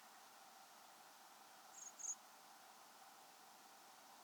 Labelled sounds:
Common Blackbird (Turdus merula)
- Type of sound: nocturnal flight call
- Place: Panazol, Haute-Vienne, Nouvelle-Aquitaine, France
- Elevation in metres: 300
- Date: 2020-10-18 23:20